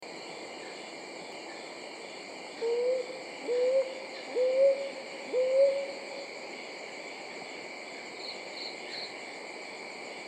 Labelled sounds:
Brown Hawk-Owl (Ninox scutulata)
- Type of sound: song
- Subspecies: hirsuta
- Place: Thattekad--The Hornbill Camp, Ernakulam County, Kerala, India
- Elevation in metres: 40
- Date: 2016-02-02 03:00